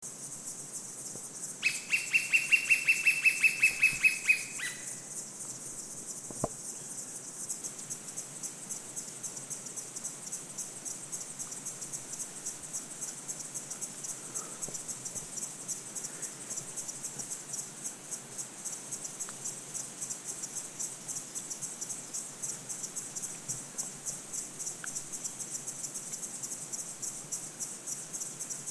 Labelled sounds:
Planalto Woodcreeper (Dendrocolaptes platyrostris)
- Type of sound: song
- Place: Monte Alegre, Telêmaco Borba, Paraná, Brazil
- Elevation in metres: 850
- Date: 2016-02-25 07:00
- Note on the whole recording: FCF01581 - Fonoteca Casa da Floresta